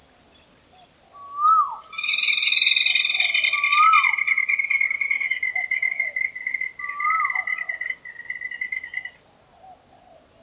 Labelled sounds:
Ruddy-breasted Crake (Zapornia fusca)
- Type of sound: song
- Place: Ko Kret (near Tambon Ko Kret), Amphoe Pak Kret, Chang Wat Nonthaburi, Thailand
- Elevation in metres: 0
- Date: 2023-12-06 14:16